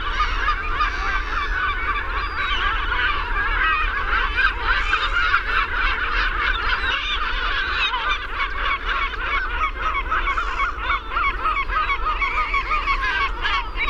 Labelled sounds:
Black-headed Gull (Chroicocephalus ridibundus)
- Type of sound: call